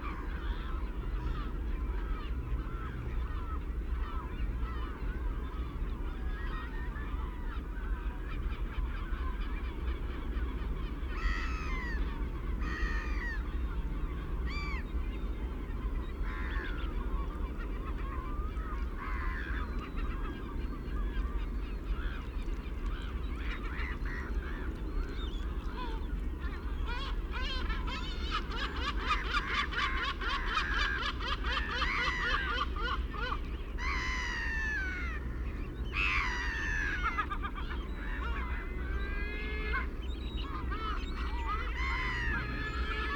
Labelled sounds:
Black-headed Gull (Chroicocephalus ridibundus)